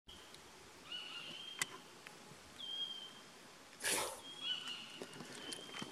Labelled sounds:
Eurasian Golden Oriole (Oriolus oriolus)
- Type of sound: call
- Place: Hajnówka, hajnowski, podlaskie, Poland
- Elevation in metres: 160
- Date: 2018-07-27 19:30
- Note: Bird making a voice like "haha...........haha....."